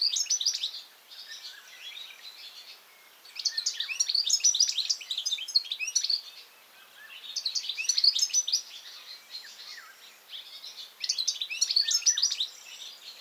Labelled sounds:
European Goldfinch (Carduelis carduelis)
- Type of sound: song